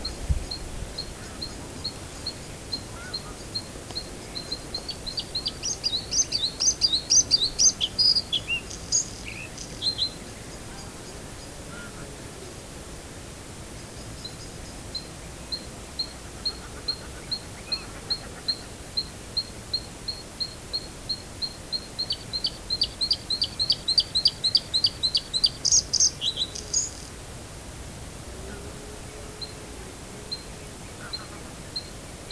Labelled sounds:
Bluethroat (Luscinia svecica)
- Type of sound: song
- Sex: male
- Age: adult
- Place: Klingavälsåns utlopp, Harlösa, Eslöv Municipality, Skåne County, Sweden
- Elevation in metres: 20
- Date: 2022-05-17 22:00
- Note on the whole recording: Amplified Distance 20 m First observation at location May, 10 2022